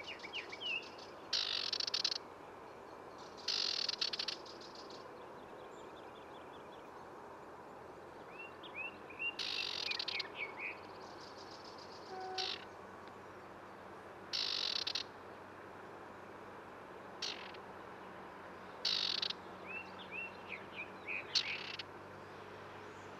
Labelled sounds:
Western Orphean Warbler (Curruca hortensis)
- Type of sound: call